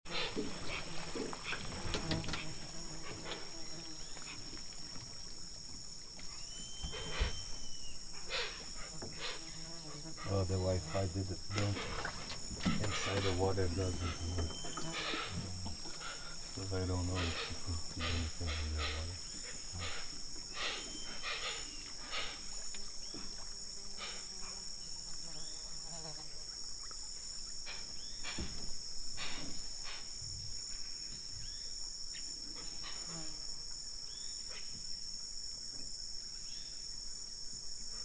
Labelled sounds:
Hoatzin (Opisthocomus hoazin)
- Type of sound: call
- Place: Inírida, Guainía, Colombia
- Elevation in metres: 90
- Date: 2017-02-15 17:00